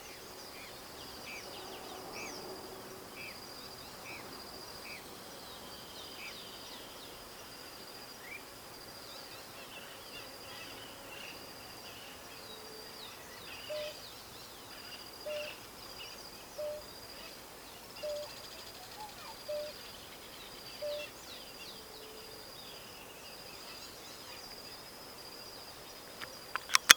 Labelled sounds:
Blue Ground Dove (Claravis pretiosa)
- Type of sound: song